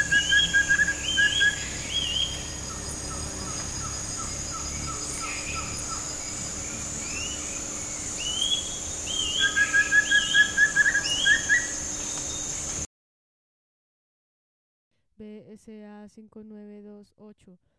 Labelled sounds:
Wing-barred Piprites (Piprites chloris)